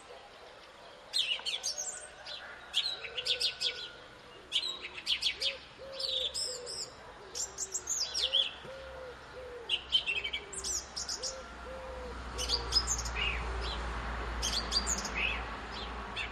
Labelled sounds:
Song Thrush (Turdus philomelos)
- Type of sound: song